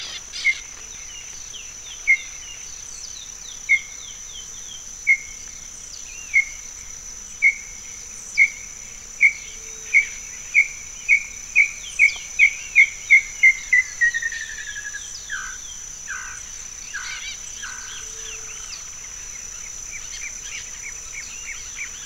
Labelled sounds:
Small-billed Tinamou (Crypturellus parvirostris)
- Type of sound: song
- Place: Sao Francisco do Conde, Bahia, Brazil
- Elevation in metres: 0
- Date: 2004-02-07 08:00
- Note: ID certainty 100%. (Archiv. tape 309 side B track 7 seq. A)